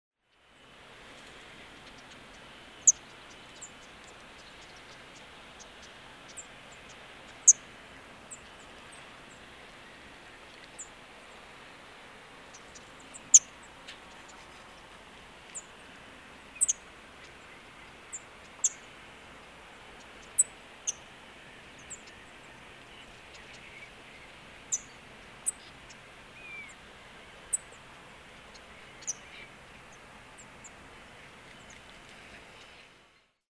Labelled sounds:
Savannah Sparrow (Passerculus sandwichensis)
- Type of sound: call
- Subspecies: rostratus
- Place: Tijuana Slough National Wildlife Refuge visitor center, Imperial Beach, San Diego County, California, United States
- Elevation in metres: 0
- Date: 2018-01-03 11:12